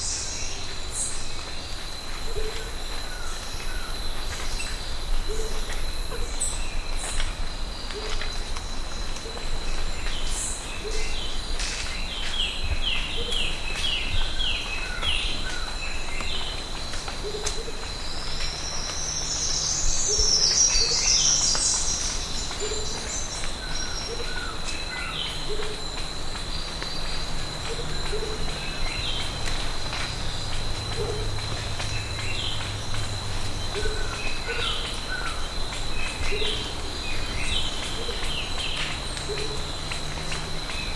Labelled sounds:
Three-striped Warbler (Basileuterus tristriatus)
- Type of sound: song